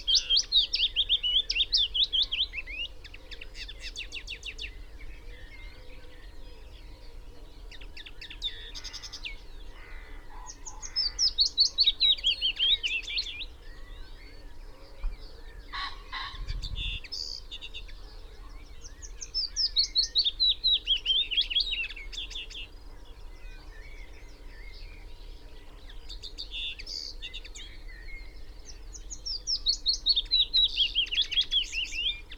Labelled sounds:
Willow Warbler (Phylloscopus trochilus)
- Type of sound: song